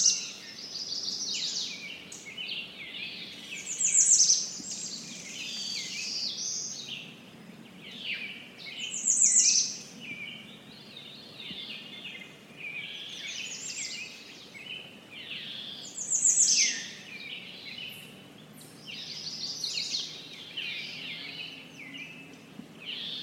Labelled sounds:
American Redstart (Setophaga ruticilla)